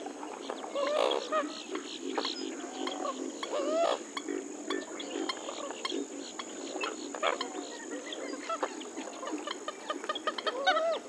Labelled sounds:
Purple Gallinule (Porphyrio martinica)
- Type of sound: call